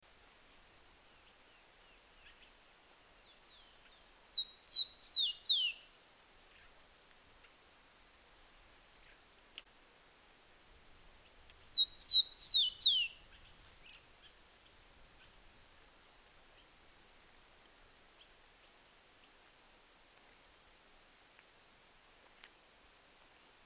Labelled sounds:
Rufous-collared Sparrow (Zonotrichia capensis)
- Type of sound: song
- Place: Parna Caparaó, Alto Caparaó, Minas Gerais, Brazil
- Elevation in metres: 1970
- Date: 2013-07-30 11:00